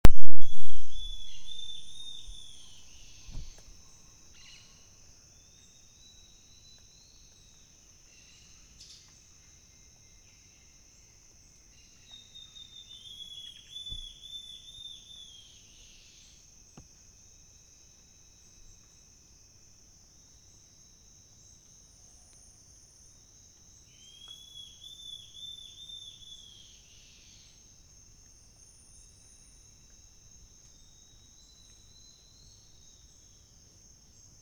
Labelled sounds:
Hairy-crested Antbird (Rhegmatorhina melanosticta)
- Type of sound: song
- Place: Peru
- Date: 2008-11-18
- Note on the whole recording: track T1863